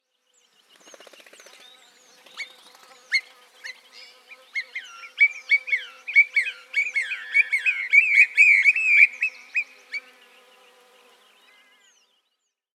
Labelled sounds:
Spiny-cheeked Honeyeater (Acanthagenys rufogularis)
- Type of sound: song
- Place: Gluepot, South Australia, Australia
- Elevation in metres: 70
- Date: 2016-09-01 08:30